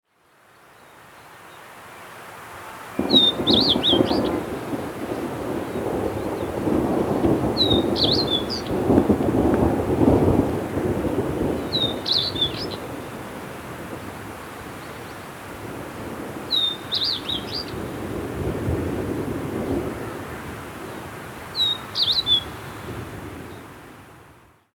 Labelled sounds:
White-bellied Redstart (Luscinia phaenicuroides)
- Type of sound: song
- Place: Kaghan Valley, Pakistan
- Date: 2005-07-23